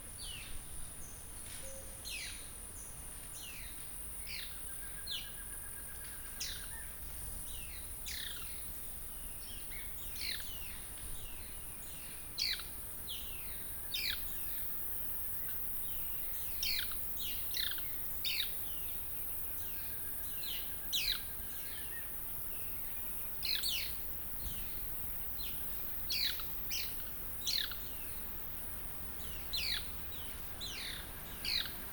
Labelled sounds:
Golden-collared Manakin (Manacus vitellinus)
- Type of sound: song